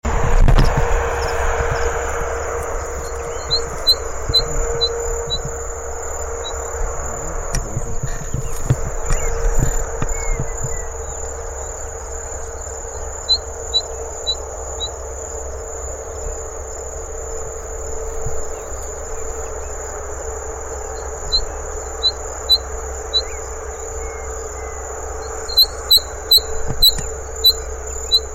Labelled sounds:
Dwarf Tinamou (Taoniscus nanus)
- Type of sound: call
- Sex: male
- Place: Cristalina, Goiás, Brazil
- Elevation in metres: 1200
- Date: 2013-12-23 05:30
- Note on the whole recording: Um macho vocalizando na cabeceira de uma vereda próximo ao Posto JK e Quartel da Policia Rodoviária Federal. O barulho do alto tráfico da BR 040 está em dominância no áudio. Chuva fraca mas constante na área